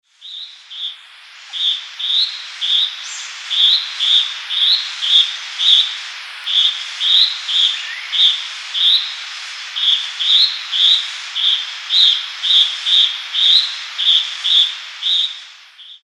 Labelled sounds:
Yellow-bellied Bulbul (Alophoixus phaeocephalus)
- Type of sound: call
- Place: Bala, Thailand
- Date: 2003-07-24